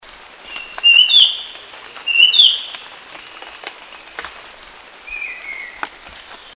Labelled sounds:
White-breasted Wood Wren (Henicorhina leucosticta)
- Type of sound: call, song
- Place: Rancho Naturalista, Costa Rica
- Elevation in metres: 950
- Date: 2014-01-09 06:30